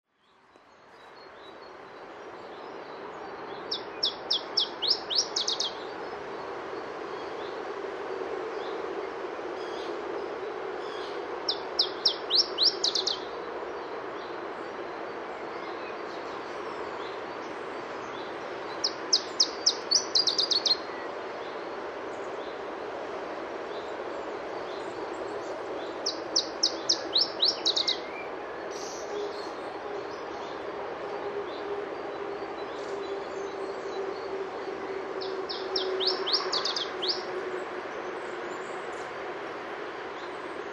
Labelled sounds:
Iberian Chiffchaff (Phylloscopus ibericus)
- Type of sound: song
- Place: Blockdiek, Bremen, Germany
- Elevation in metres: 10
- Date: 2014-04-29 08:09
- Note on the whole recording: Bird singing in mid strata of trees near a watercourse (and unfortunately near a motorway with heavy traffic at all times). The bird kept this territory for two months and was seen, photographed and recorded frequently. Recording Equipment: Telinga Pro 7 Stereo Dat Mic, Sounddevices 702